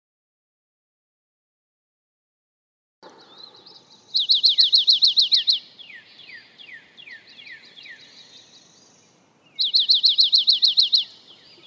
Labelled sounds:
Chipping Sparrow (Spizella passerina)
- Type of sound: song
- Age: adult
- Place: Jamestown, Chautauqua County, New York, United States
- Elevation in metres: 460
- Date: 2020-05-22 05:00
- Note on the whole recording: Normalized to -3db. High Pass filter at 250hz & Noise Reduction. Background Species: Northern Cardinal